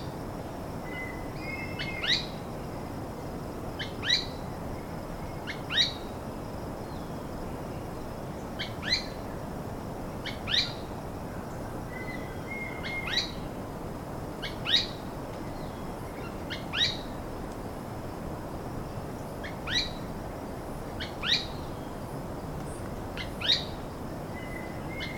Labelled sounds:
Azara's Spinetail (Synallaxis azarae)